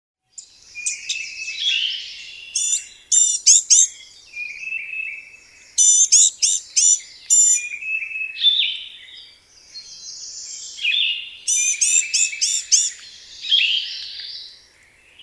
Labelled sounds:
Blue-grey Gnatcatcher (Polioptila caerulea)
- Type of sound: Song
- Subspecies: caerulea
- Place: Barn Island Wildlife Management Area, New London Co., Connecticut, United States
- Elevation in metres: 3
- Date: 2010-05-07 7:40